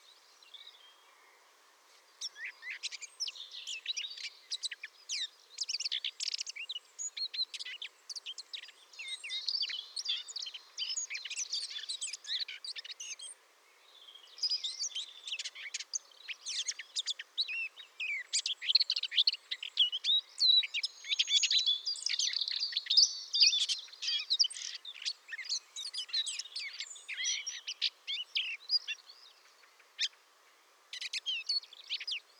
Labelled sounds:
Eurasian Blackcap (Sylvia atricapilla)
- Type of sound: subsong